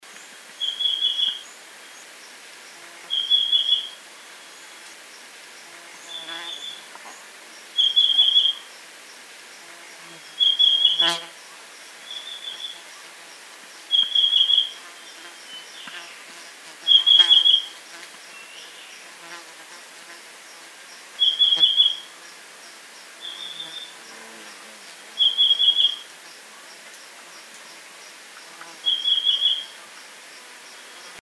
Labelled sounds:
White-spectacled Warbler (Phylloscopus intermedius)
- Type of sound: call
- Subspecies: zosterops
- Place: Mt Bidoup peak, Vietnam
- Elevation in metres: 2200
- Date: 2014-03-05 13:44